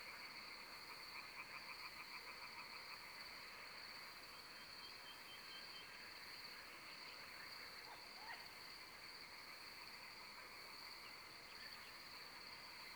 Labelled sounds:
Tawny Owl (Strix aluco)
- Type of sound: call, song
- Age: adult
- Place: Presly, Cher, Centre-Val de Loire, France
- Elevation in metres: 200
- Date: 2020-05-21 00:30
- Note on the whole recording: No filter